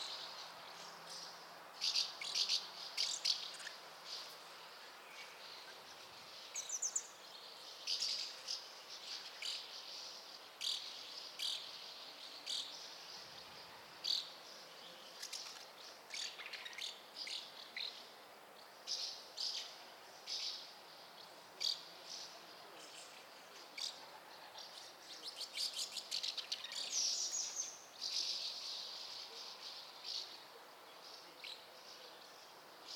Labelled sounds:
Common House Martin (Delichon urbicum)
- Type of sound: call
- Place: Hensies, Hainaut, Wallonie, Belgium
- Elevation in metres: 20
- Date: 2020-06-24 10:00
- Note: Recording from one the biggest colony in Wallonia (95 nest in 2020). The colony is under a concrete bridge, there are clusters of 3 or 4 nets like cou can find in Spain. HP Filter 1000Hz, -6dB. ME66 + Mixpre 3